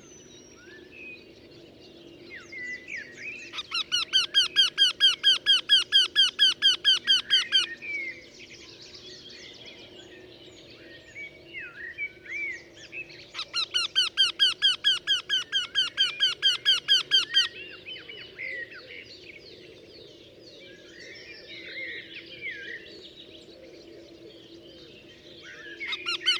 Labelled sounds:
Eurasian Wryneck (Jynx torquilla)
- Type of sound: song